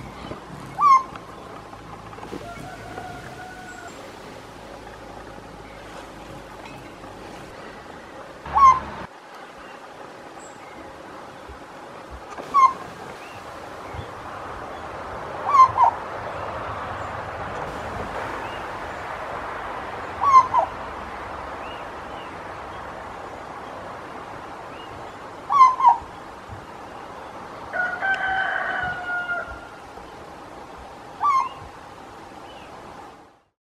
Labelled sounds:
Chucao Tapaculo (Scelorchilus rubecula)
- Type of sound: call